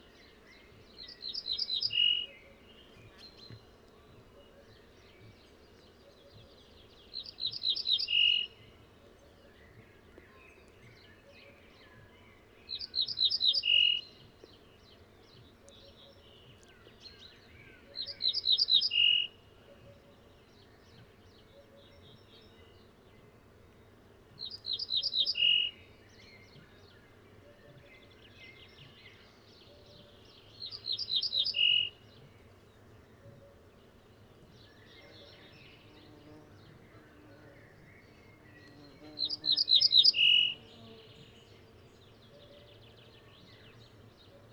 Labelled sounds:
Ortolan Bunting (Emberiza hortulana)
- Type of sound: song
- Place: Sekulovo, Dulovo, Silistra, Bulgaria
- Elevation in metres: 260
- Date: 2013-05-07 15:00
- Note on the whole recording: No editing. High density of this species in this region. Bird singing in border of forest and arable land